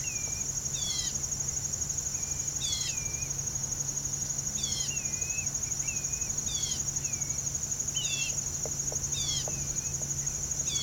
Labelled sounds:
Grey Catbird (Dumetella carolinensis)
- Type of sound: begging call